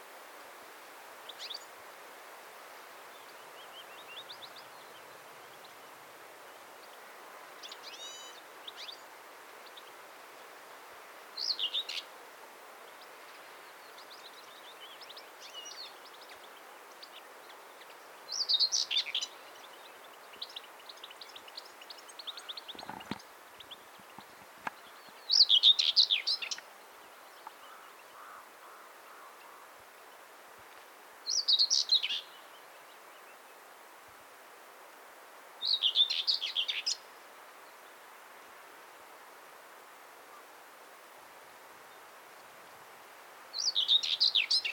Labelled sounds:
Common Whitethroat (Curruca communis)
- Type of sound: song